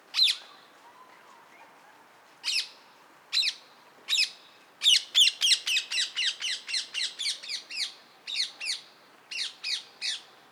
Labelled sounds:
Rose-ringed Parakeet (Psittacula krameri)
- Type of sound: call, flight call
- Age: adult
- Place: Garden of the botanical school (near Paris), Arrondissement de Paris, Île-de-France, France
- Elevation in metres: 40
- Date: 2019-12-05 14:00
- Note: Bird foraging in a plane tree, then flying away. Distance: >5m Equipment: Tascam DR-100mkIII + Sennheiser ME66/K6 + Rycote Super Softie Edits: none